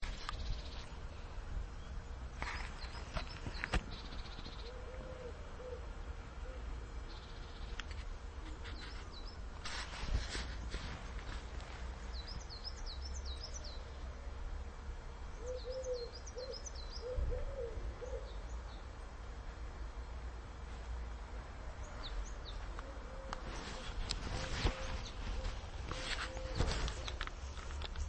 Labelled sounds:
Coal Tit (Periparus ater)
- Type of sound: song
- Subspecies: ater
- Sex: male
- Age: adult
- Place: Gmina Kęty (near Kęty), Powiat oświęcimski, Małopolskie, Poland
- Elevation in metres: 280
- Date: 2022-02-16 14:50
- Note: singing from conifers near the blocks